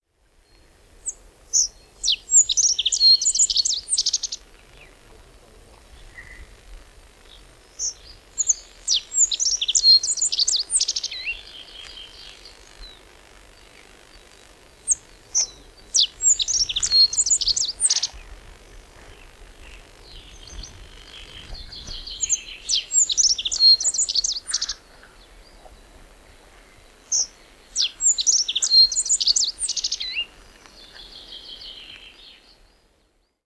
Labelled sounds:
Rock Bunting (Emberiza cia)
- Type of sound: song
- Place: Akseki NP, Antalya Province, Turkey
- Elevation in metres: 700
- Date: 2015-06-05 07:00